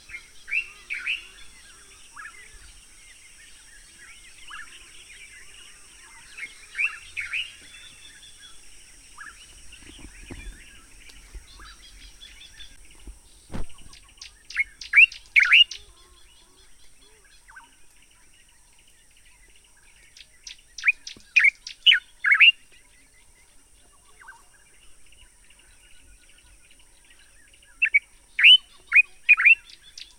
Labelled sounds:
Dark-capped Bulbul (Pycnonotus tricolor)
- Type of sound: song
- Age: adult
- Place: Nyabushozi (near Village), Kiruhura, Western Region, Uganda
- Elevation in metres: 1300
- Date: 2005-11-18 06:30
- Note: The volume of the last three phrases had to be reduced. Wooded savannah in Lake Mburo NP, no exact coordinates